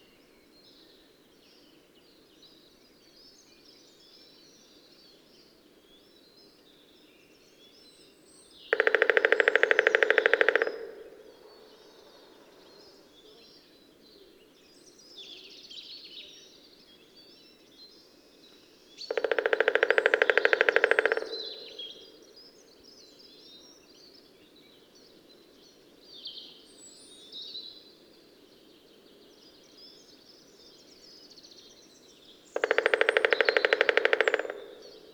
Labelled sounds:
Eurasian Three-toed Woodpecker (Picoides tridactylus)
- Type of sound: drumming